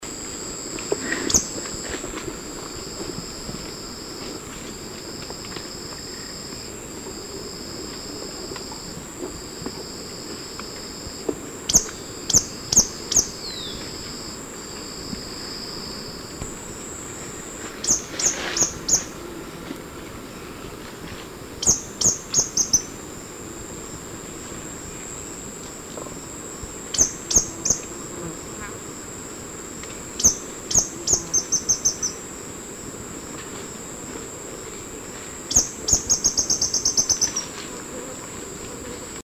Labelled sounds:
Ornate Stipplethroat (Epinecrophylla ornata)
- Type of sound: song
- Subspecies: saturata
- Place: Sucumbíos: 'La Selva Jungle Lodge', n bank Río Napo, Ecuador
- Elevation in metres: 230
- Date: 1992-01-22